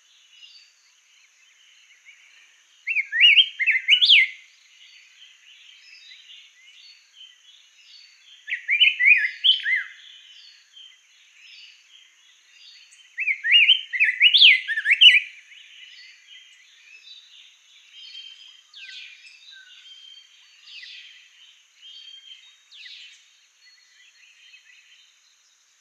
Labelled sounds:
Yellow Grosbeak (Pheucticus chrysopeplus)
- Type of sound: song